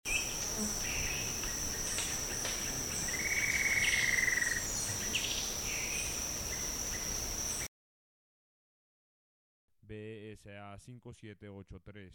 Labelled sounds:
Spot-backed Antwren (Herpsilochmus dorsimaculatus)